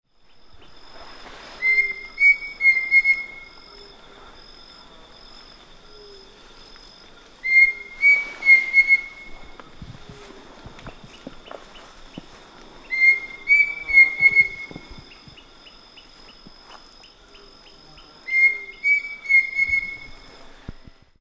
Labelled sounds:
Pavonine Cuckoo (Dromococcyx pavoninus)
- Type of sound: call
- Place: RNA Reinita Cielo Azul, San Vicente de Chucuri, Santander, Colombia
- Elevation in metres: 1800
- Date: 2010-01-24 11:30